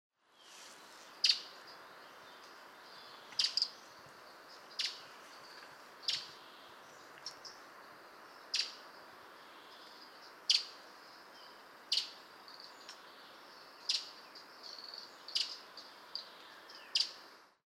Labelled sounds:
Evergreen Forest Warbler (Bradypterus lopezi)
- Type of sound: call
- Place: Magamba forest reserve, Tanga, Tanzania
- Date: 2019-11-02 08:00